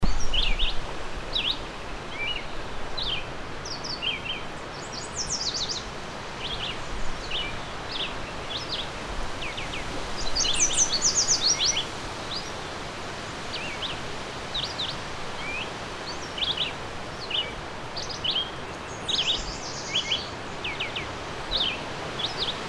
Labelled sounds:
Red-eyed Vireo (Vireo olivaceus)
- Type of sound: song
- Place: Mesa Trailhead, Boulder County, Colorado, United States
- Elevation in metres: 1700
- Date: 2015-06-09 05:35
- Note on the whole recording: Extended cut of bird singing 'fast song' before sunrise in cottonwood adjacent to fast-flowing Boulder Creek, on a breezy morning. Same individual as XC253543 and XC253544, and silence gap spans about 40 seconds